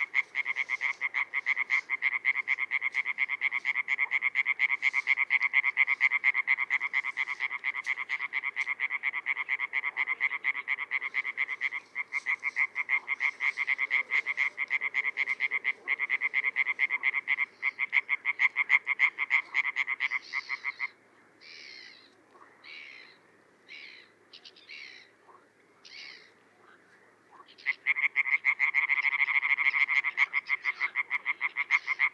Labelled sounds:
Common Tree Frog (Hyla arborea)
- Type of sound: advertisement call